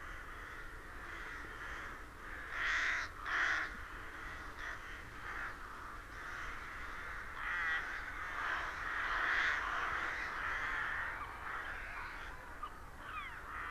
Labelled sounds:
Rook (Corvus frugilegus)